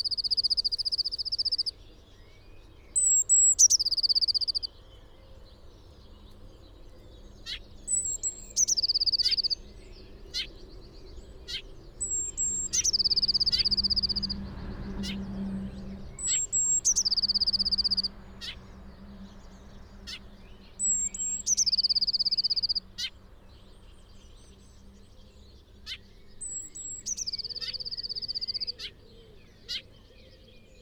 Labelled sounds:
Eurasian Blue Tit (Cyanistes caeruleus)
- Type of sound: call